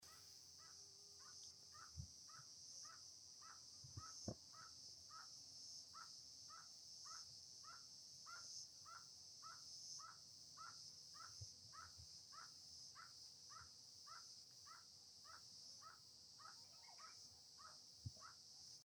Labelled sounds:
Emerald Toucanet (Aulacorhynchus prasinus)
- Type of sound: song
- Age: adult
- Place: Reserva Río Grande de Santiago, San Rafael, San Ramón, Provincia de Alajuela, Costa Rica
- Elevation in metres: 1400
- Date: 2023-05-18 09:30